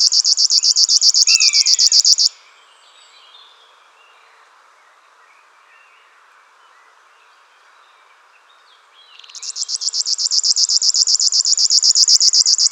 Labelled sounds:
River Warbler (Locustella fluviatilis)
- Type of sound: song